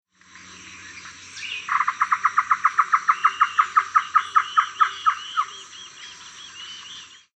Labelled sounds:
Great Antshrike (Taraba major)